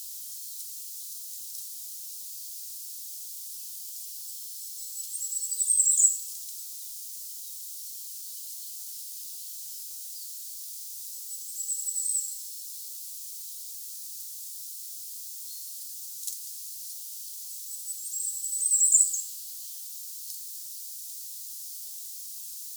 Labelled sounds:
Common Firecrest (Regulus ignicapilla)
- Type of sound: song